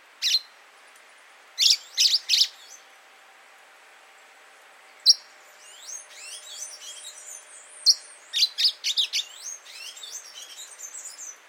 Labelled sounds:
Orange-fronted Yellow Finch (Sicalis columbiana)